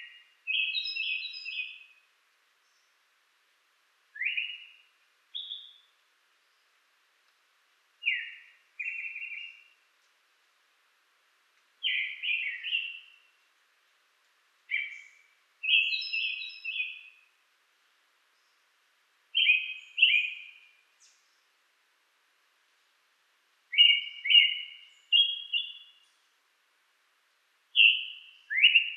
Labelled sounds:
Black Thrush (Turdus infuscatus)
- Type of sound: song